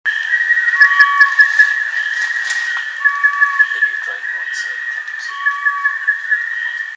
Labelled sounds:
Red-chested Owlet (Glaucidium tephronotum)
- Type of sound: song
- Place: Kibale Forest National Park, Bunyoro, Uganda
- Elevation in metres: 1300
- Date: 2012-08-29 07:00
- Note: Pre-dawn